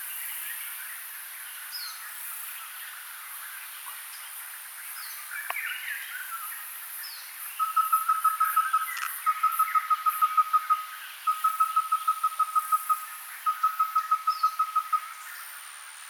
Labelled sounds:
Yellow-throated Tinkerbird (Pogoniulus subsulphureus)
- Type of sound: song